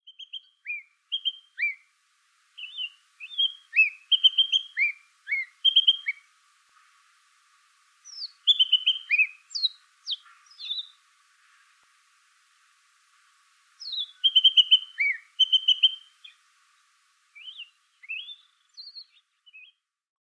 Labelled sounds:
Chestnut-vented Warbler (Curruca subcoerulea)
- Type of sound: song
- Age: adult
- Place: City of Matlosana (near Klerksdorp), Southern DC, North West, South Africa
- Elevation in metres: 1400
- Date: 2021-09-05 06:30